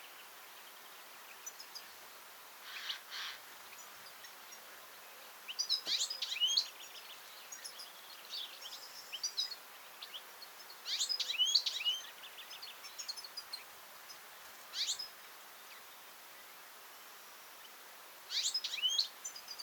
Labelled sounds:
European Goldfinch (Carduelis carduelis)